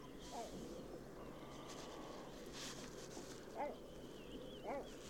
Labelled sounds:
Great Black-backed Gull (Larus marinus)
- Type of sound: flight call
- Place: Ireland (near Ballycotton), Cork, County Cork, Ireland
- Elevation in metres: 20
- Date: 2020-06-18 10:00